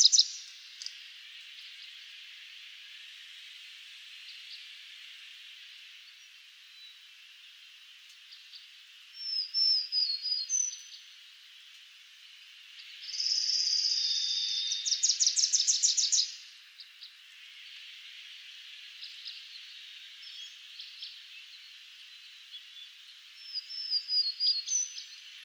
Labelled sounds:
Townsend's Warbler (Setophaga townsendi)
- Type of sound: song